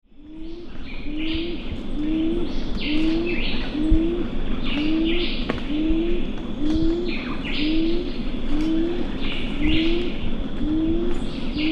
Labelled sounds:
White-fronted Quail-Dove (Geotrygon leucometopia)
- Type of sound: call
- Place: Rabo de Gato, Independencia, Dominican Republic
- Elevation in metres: 400
- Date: 2010-04-05 17:30